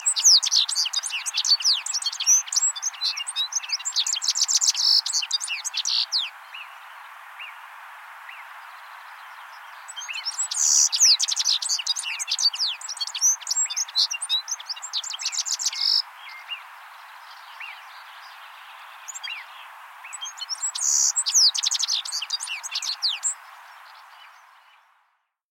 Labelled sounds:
Citril Finch (Carduelis citrinella)
- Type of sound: song
- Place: Innertkirchen, Oberhasli, Bern, Switzerland
- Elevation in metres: 1800
- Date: 2017-05-27 06:30